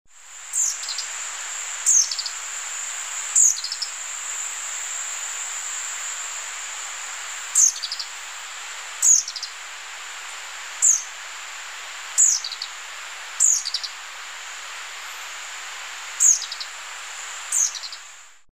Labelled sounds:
Mountain Wren (Troglodytes solstitialis)
- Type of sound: call
- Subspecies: solstitialis
- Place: Pichincha: Calacalí-Nanegalito road, Ecuador
- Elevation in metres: 2550